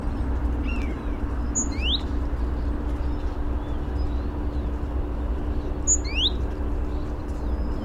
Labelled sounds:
Great Tit (Parus major)
- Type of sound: call
- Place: F44 - LA-CHAPELLE-SUR-ERDRE, La Grimaudiere, France
- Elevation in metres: 10
- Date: 2016-01-04 09:00
- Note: wildtronics.. Post first as Phylloscopus collybita, and reviewed by Cedric Mroczko as Great Tit... he is right..doble notes too strong for Chiffchaf